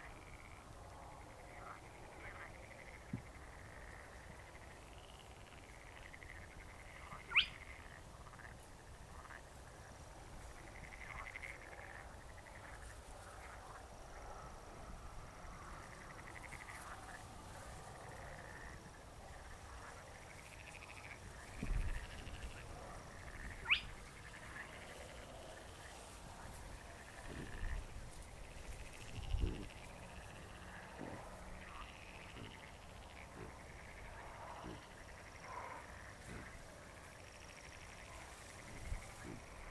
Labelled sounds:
Spotted Crake (Porzana porzana)
- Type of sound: song